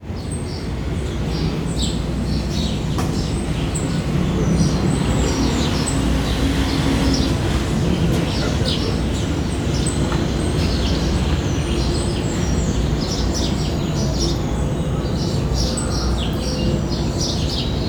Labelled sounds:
House Sparrow (Passer domesticus)
- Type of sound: call
- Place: Dajabón, Dajabón, Dominican Republic
- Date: 2022-04-25 06:47